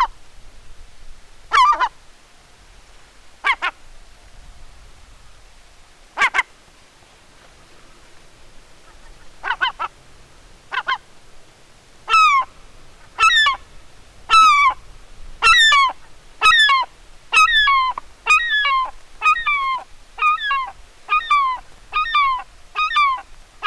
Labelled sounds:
Glaucous Gull (Larus hyperboreus)
- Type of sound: call